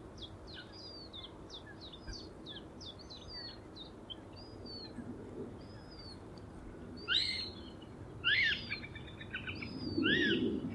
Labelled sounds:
Western Marsh Harrier (Circus aeruginosus)